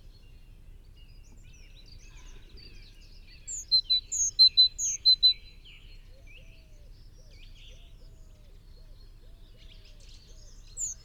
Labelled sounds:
Great Tit (Parus major)
- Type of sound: song